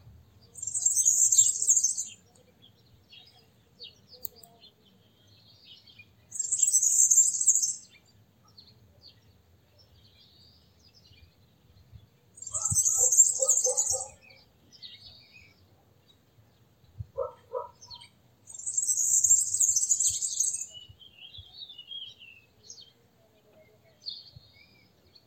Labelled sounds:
European Serin (Serinus serinus)
- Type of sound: song